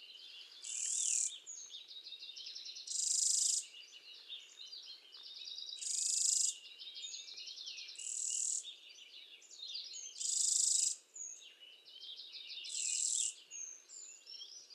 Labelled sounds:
Crescent-chested Warbler (Oreothlypis superciliosa)
- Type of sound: song